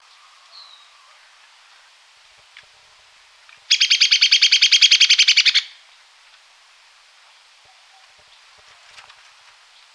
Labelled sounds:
Ladder-backed Woodpecker (Dryobates scalaris)
- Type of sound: call
- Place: Patagonia Lake State Park, AZ, United States
- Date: 2007-02-17 07:05
- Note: ID certainty 100%. (Archiv. tape 500 side A track 260 seq. A)